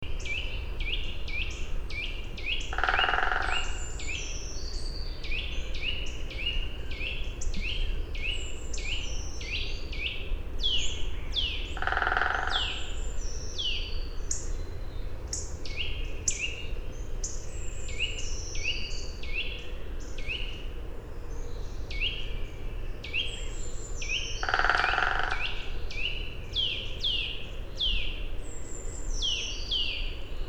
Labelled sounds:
Great Spotted Woodpecker (Dendrocopos major)
- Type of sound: drumming
- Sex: male
- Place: Grimault, Yonne, Burgandy, France
- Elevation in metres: 190
- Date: 2006-04-03